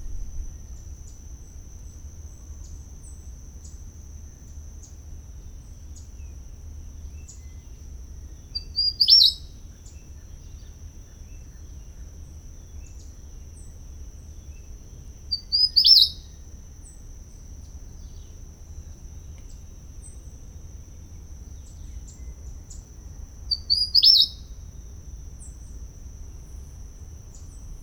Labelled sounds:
Isthmian Wren (Cantorchilus elutus)
- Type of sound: song